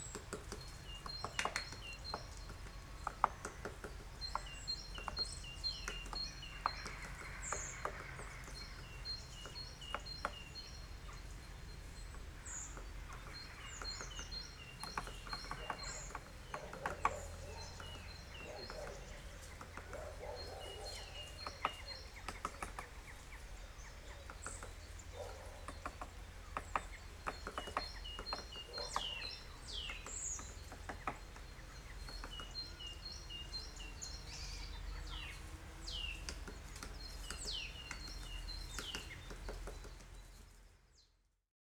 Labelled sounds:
Great Spotted Woodpecker (Dendrocopos major)
- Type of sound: call